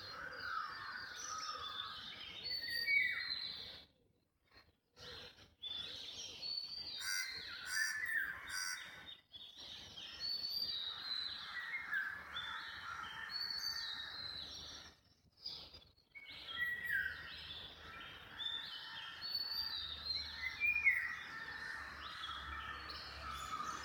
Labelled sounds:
Indian Golden Oriole (Oriolus kundoo)
- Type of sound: call